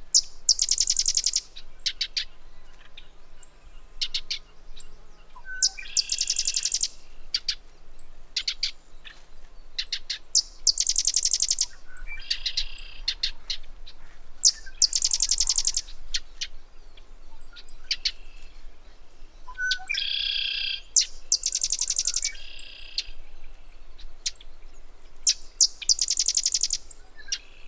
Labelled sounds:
Sedge Wren (Cistothorus stellaris)